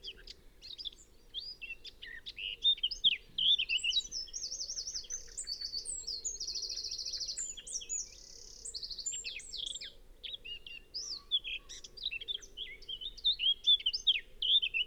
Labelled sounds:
Eurasian Blackcap (Sylvia atricapilla)
- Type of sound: song